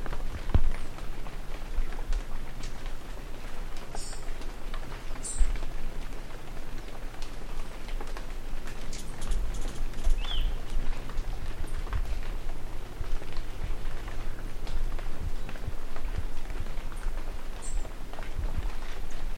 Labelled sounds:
Black Solitaire (Entomodestes coracinus)
- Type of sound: call